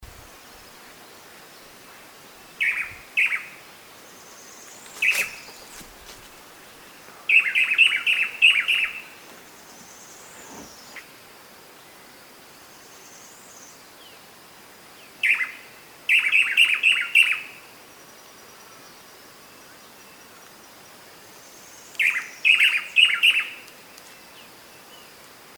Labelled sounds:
Blue Manakin (Chiroxiphia caudata)
- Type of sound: call
- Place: Bio Reserva Karadya, General Manuel Belgrano, Misiónes, Argentina
- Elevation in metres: 300
- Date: 2018-10-19 11:00